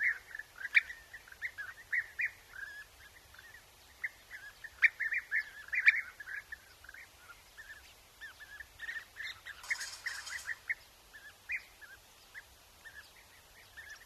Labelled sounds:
European Bee-eater (Merops apiaster)